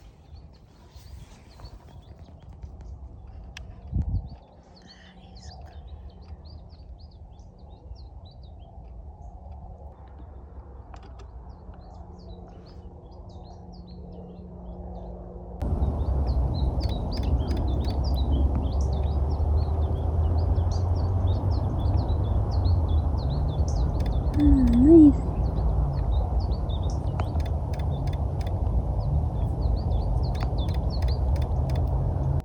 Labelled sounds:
Common Chiffchaff (Phylloscopus collybita)
- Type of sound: song